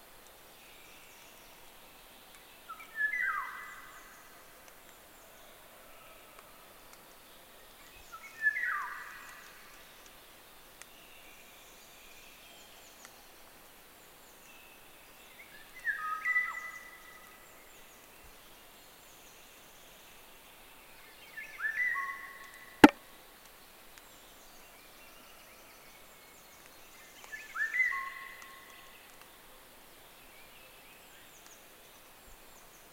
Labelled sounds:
Eurasian Golden Oriole (Oriolus oriolus)
- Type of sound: song